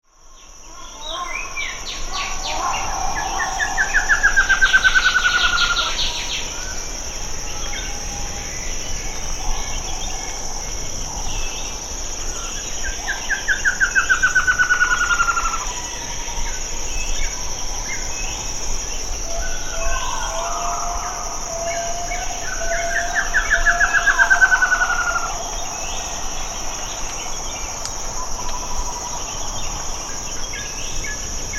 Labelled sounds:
Scarlet-rumped Trogon (Harpactes duvaucelii)
- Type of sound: song
- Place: Danum Valley, Sabah, Borneo, Malaysia
- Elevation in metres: 300